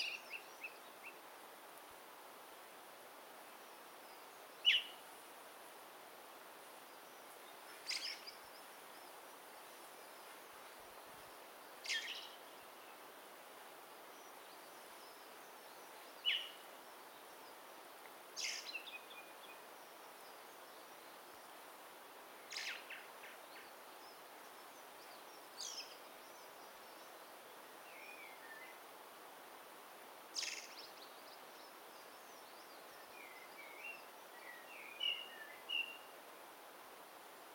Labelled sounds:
Ring Ouzel (Turdus torquatus)
- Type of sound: song